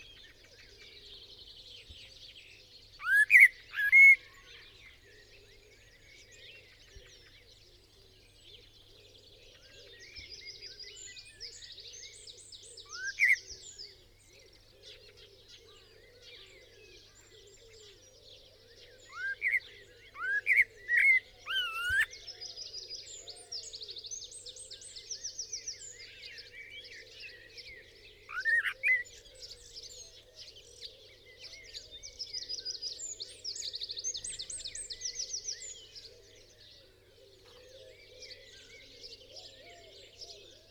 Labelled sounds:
Common Blackbird (Turdus merula)
- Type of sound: song